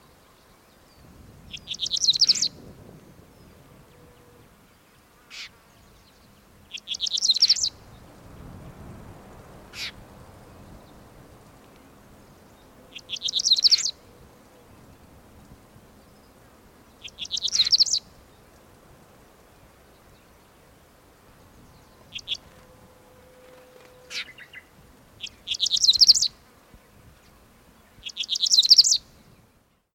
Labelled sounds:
Cinnamon-breasted Bunting (Emberiza tahapisi)
- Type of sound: song